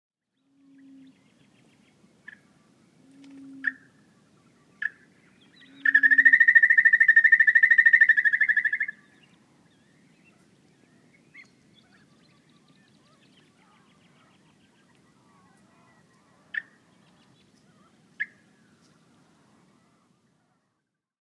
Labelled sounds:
Singing Honeyeater (Gavicalis virescens)
- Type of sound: song
- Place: Paroo Darling National Park, New South Wales, Australia
- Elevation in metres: 120
- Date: 2021-10-03 09:00